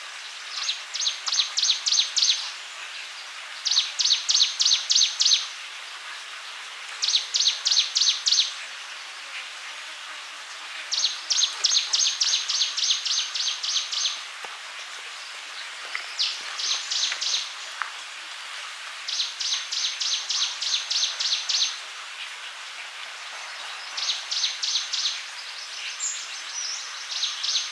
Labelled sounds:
Rufescent Prinia (Prinia rufescens)